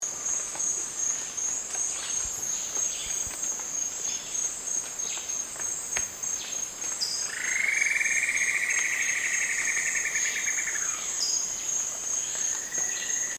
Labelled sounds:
Cinnamon-throated Woodcreeper (Dendrexetastes rufigula)
- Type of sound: cal
- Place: Shiripuno Amazon Lodge, Huaorani reserve, border of Orellana and Pastaza, Ecuador
- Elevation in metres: 210